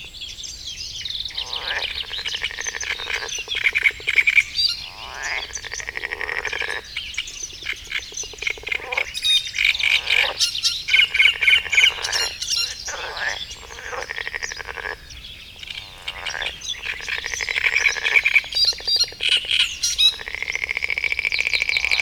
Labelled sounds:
Marsh Frog (Pelophylax ridibundus)
- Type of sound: advertisement call